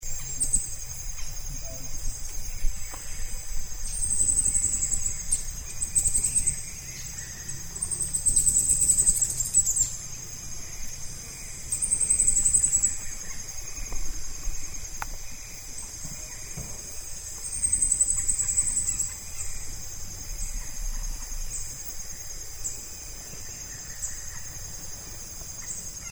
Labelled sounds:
Black Sunbird (Leptocoma aspasia)
- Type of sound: song
- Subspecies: porphyrolaema
- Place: Palau Batudaka, Togian Islands, nr Taningkola, Indonesia
- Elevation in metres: 80
- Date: 2011-06-22 11:20